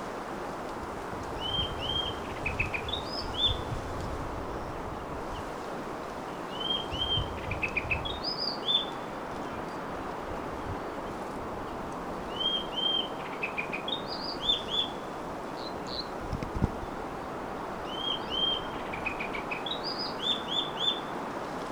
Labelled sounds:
Chestnut-vented Warbler (Curruca subcoerulea)
- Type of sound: call